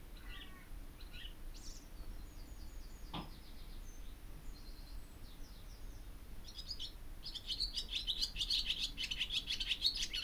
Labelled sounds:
Barn Swallow (Hirundo rustica)
- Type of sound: song